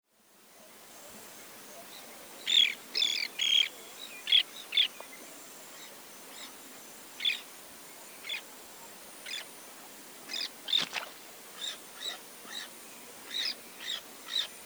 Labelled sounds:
White-winged Tern (Chlidonias leucopterus)
- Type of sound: call
- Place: Bushwillow Estate, Vaalkop Dam Nature Reserve, near Beestekraal, North West, South Africa
- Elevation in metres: 1000
- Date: 2015-12-24 17:00
- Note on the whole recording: Calls from various terns passing in front of the microphone while cruising up and down along the shallow water at the dam's edge. Occasional minor skirmishes between competitors